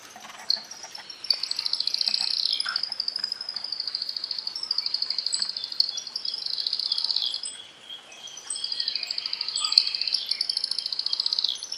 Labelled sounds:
Fork-tailed Flycatcher (Tyrannus savana)
- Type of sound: song
- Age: adult
- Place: Reserva do Setor Sítio de Recreio Caraíbas-Goiânia, Goiás, Brazil
- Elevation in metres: 750
- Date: 2019-12-02 9:58